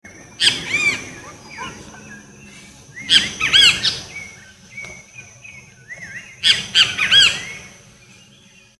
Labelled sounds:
Great Kiskadee (Pitangus sulphuratus)
- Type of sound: song
- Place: Parque de la Familia, Planes de Renderos, Panchimalco, S.S., El Salvador
- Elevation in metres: 1000
- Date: 2014-04-25 17:00